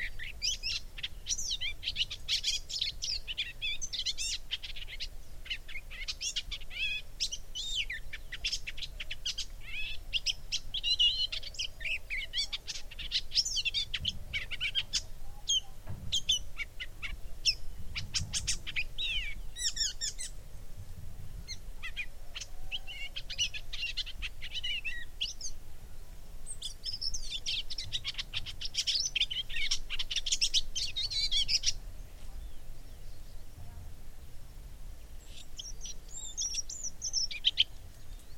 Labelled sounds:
Icterine Warbler (Hippolais icterina)
- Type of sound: song